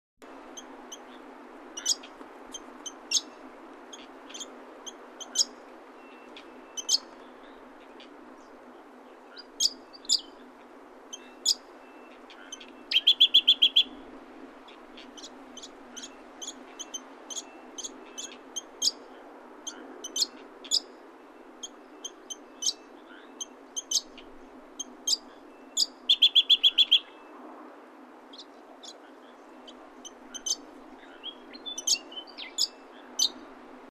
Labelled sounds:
Brown Honeyeater (Lichmera indistincta)
- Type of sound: song
- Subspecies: indistincta
- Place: Lake Sepping, WA, Australia
- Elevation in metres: 5
- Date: 2009-10-25